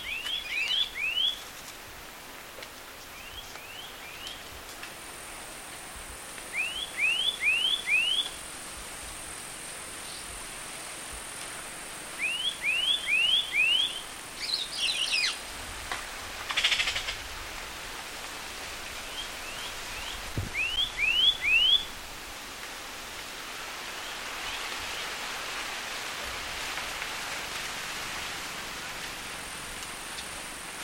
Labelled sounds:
Moluccan Cuckooshrike (Coracina atriceps)
- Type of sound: call